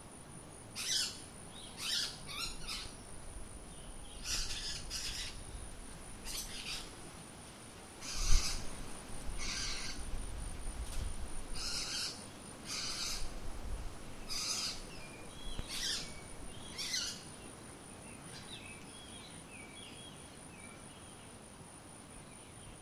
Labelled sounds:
Pohnpei Lorikeet (Trichoglossus rubiginosus)
- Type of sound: call